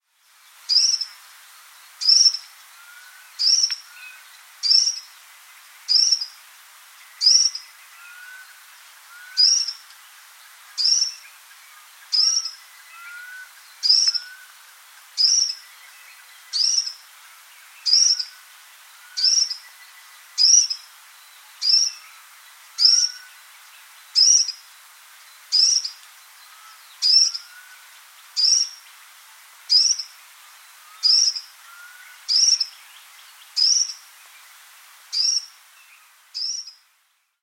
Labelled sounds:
Collared Sunbird (Hedydipna collaris)
- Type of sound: call
- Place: Port Alfred, Western District, Eastern Cape, South Africa
- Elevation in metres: 0
- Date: 2017-11-28 08:05
- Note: Calling from narrow strip of forest